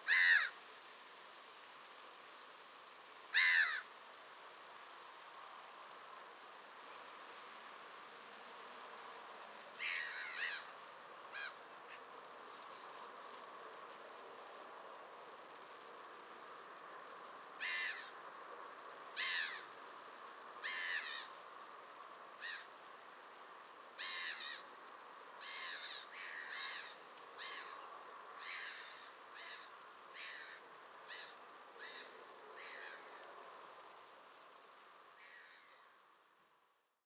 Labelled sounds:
Black-headed Gull (Chroicocephalus ridibundus)
- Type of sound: nocturnal flight call